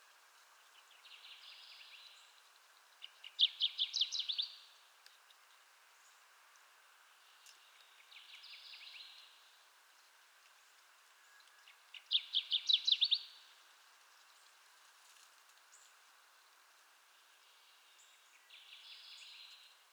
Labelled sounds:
Kirtland's Warbler (Setophaga kirtlandii)
- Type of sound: song